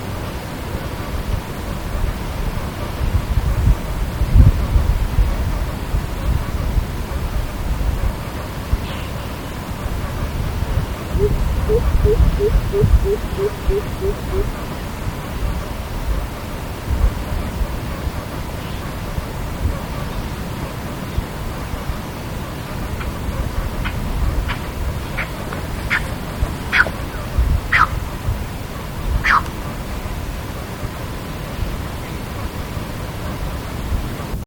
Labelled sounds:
Kai Coucal (Centropus spilopterus)
- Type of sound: song